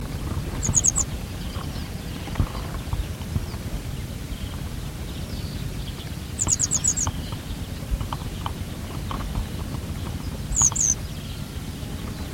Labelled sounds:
Eastern Yellow Wagtail (Motacilla tschutschensis)
- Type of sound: song
- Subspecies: macronyx
- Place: just outside of Gunghe, China
- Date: 2005-06-21